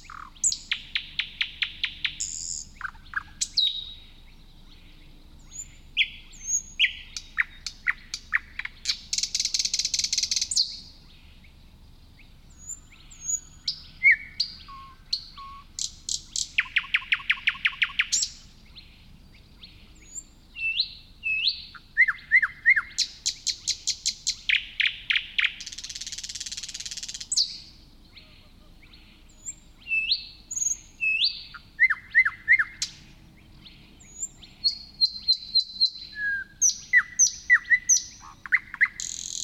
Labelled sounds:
Thrush Nightingale (Luscinia luscinia)
- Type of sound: song